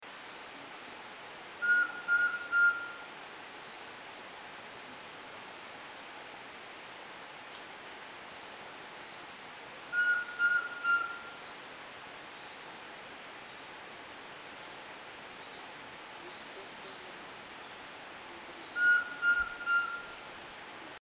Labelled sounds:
East Brazilian Pygmy Owl (Glaucidium minutissimum)
- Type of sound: call
- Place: RPPN Prima Luna, Nova Trento, Santa Catarina, Brazil
- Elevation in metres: 550
- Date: 2010-05-01 16:30